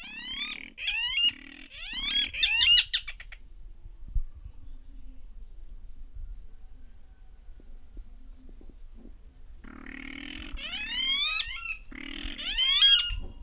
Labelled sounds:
Blackish Rail (Pardirallus nigricans)